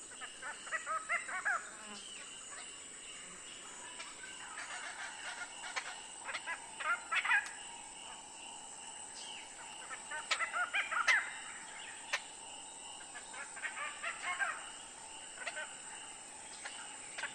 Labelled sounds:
Swamp Palm Bulbul (Thescelocichla leucopleura)